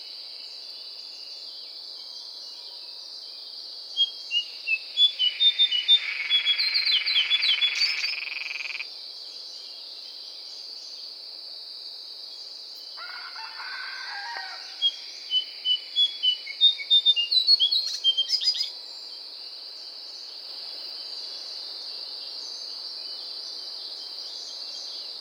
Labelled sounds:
Lesser Shortwing (Brachypteryx leucophris)
- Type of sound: song